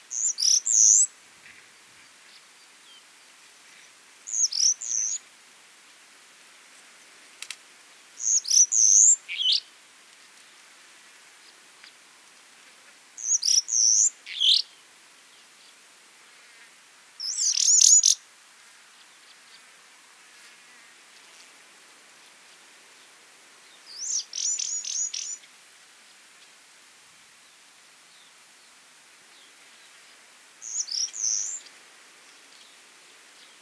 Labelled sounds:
Fiscal Flycatcher (Melaenornis silens)
- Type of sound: song